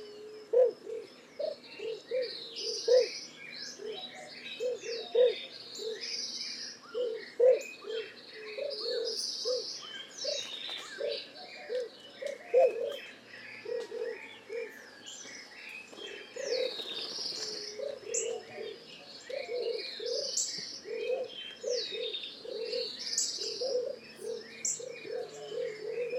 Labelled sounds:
Russet-crowned Motmot (Momotus mexicanus)